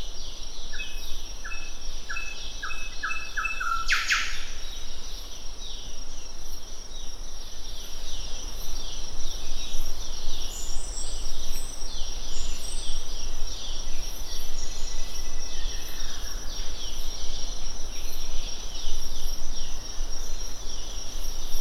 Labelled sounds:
Oriole Whistler (Pachycephala orioloides)
- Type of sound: call